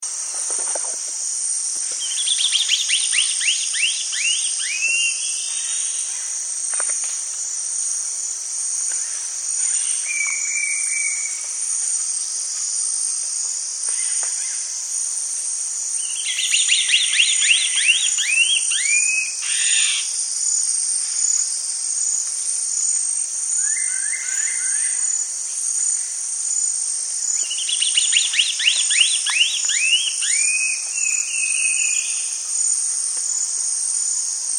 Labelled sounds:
Lunulated Antbird (Oneillornis lunulatus)
- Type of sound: song
- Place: Providencia Trail, Parque Nacional Yasuni, Orellana, Ecuador
- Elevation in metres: 250
- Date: 2012-02-09 14:35
- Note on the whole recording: Response to playback from a poorly-seen bird (sex not determined) around an Eciton army ant swarm in second growth forest understory, maybe <1-2m up. Only one bird detected at swarm